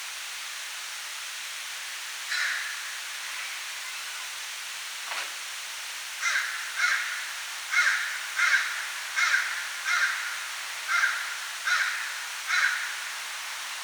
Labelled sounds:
American Crow (Corvus brachyrhynchos)
- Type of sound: call
- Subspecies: hesperis
- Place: Guerneville, Sonoma County, California, United States
- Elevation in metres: 30
- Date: 2019-02-18 06:30
- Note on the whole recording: Filtered and normalized